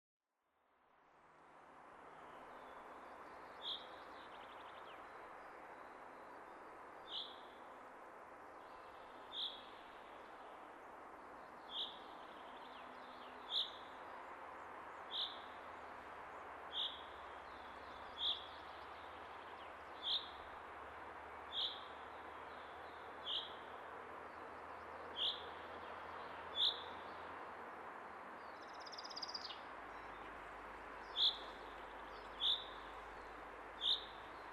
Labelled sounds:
Common Chaffinch (Fringilla coelebs)
- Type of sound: call, song
- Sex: male
- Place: Dojlidy Ponds, Białystok, Podlaskie Voivodeship, Poland
- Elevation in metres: 140
- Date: 2017-04-23 10:00
- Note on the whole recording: habitat: urban forest behaviour: response of a bird after playback experiment